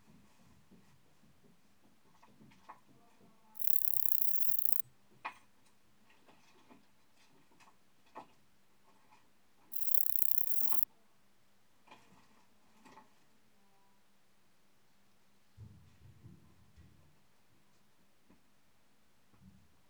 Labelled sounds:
Prenj Meadow Bush-cricket (Metrioptera prenjica)
- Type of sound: calling song